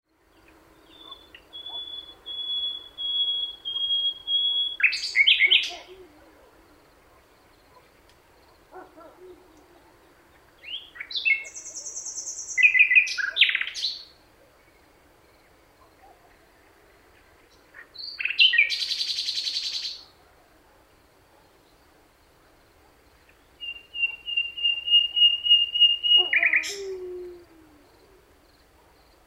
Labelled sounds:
Common Nightingale (Luscinia megarhynchos)
- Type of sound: song
- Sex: male
- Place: Gmina Wieczfnia Kościelna (near Długokąty), mławski, mazowieckie, Poland
- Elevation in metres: 140
- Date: 2015-06-07 01:30
- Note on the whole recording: "Mixed song" - some phrases like Thrush Nightingale (Luscinia luscinia). Habitat: group of trees on the edge of the village